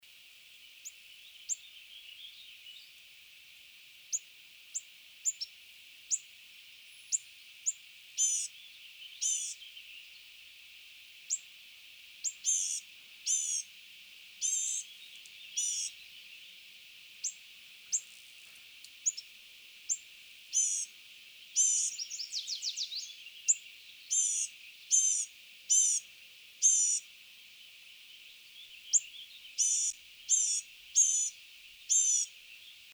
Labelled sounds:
Blue-grey Gnatcatcher (Polioptila caerulea)
- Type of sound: song
- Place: Palmyra, NJ, United States
- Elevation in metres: 0
- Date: 2013-05-01 14:00
- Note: possible cardinal mimicry